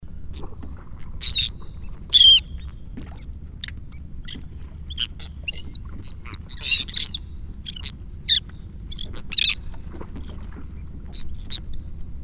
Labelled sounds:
Cabot's Tern (Thalasseus acuflavidus)
- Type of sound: flight call
- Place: Baía de Guaratuba, SC, Brazil
- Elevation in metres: 0
- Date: 2002-07-01 08:26
- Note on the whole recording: Open water inside the bay - 20-30 terns (mainly Thalasseus acuflavidus but also one or two S. trudeaui and S. superciliaris) fishing around our boat, 20-60m from mic - also one call by Egretta thula